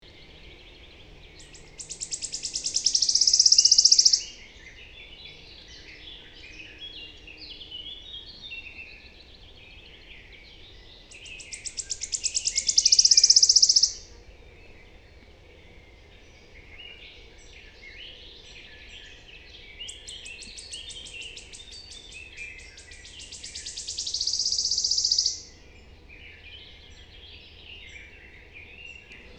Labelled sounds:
Wood Warbler (Phylloscopus sibilatrix)
- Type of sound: song
- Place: Veckholms skjutfält, Uppland, Sweden
- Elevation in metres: 40
- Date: 2023-06-10 08:09